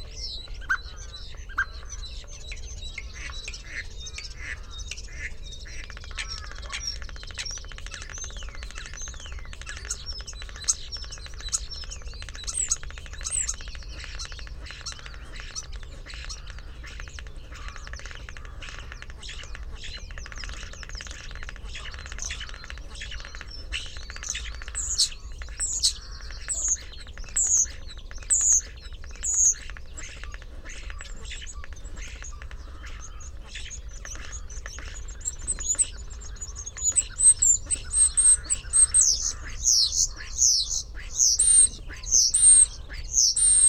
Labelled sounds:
Common Starling (Sturnus vulgaris)
- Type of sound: song